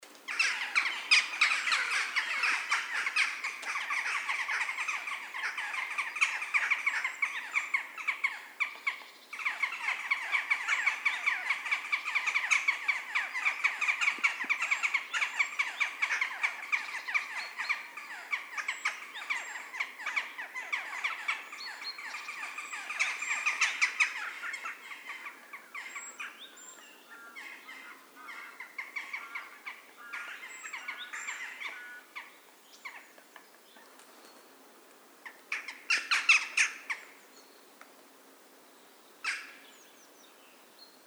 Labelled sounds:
Western Jackdaw (Coloeus monedula)
- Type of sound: flight call
- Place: Saasveld, Dinkelland, Overijssel, Netherlands
- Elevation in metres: 10
- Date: 2013-03-03 09:00